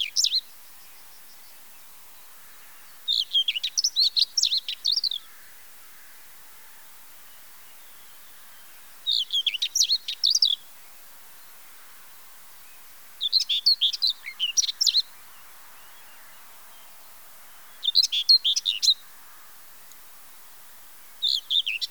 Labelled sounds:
Common Whitethroat (Curruca communis)
- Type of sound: song